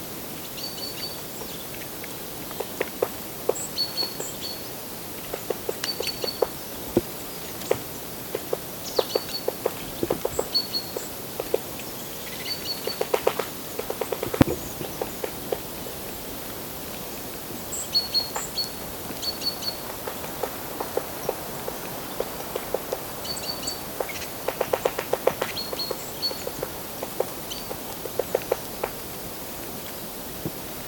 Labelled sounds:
Great Spotted Woodpecker (Dendrocopos major)
- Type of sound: drumming